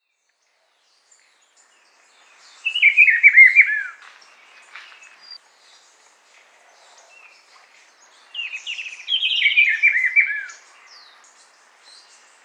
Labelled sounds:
Black-billed Peppershrike (Cyclarhis nigrirostris)
- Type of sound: song
- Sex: male
- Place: Reserva Rio Blanco, Manizales, Colombia
- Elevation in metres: 2600
- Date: 2022-07-06 08:40